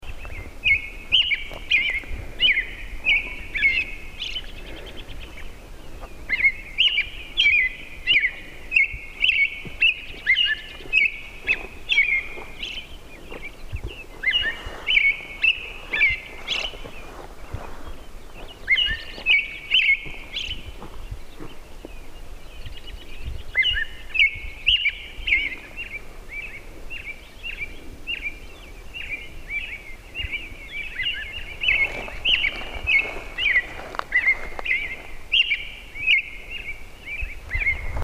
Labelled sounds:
American Robin (Turdus migratorius)
- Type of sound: song
- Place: Sundance, Crook, Wyoming, United States
- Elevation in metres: 1800
- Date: 2013-05-26 11:00